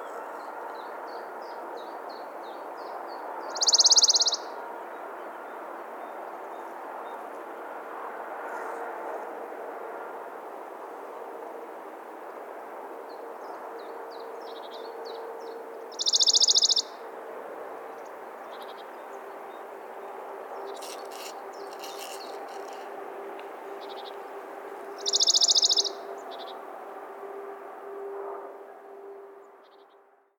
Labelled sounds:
Western Bonelli's Warbler (Phylloscopus bonelli)
- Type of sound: song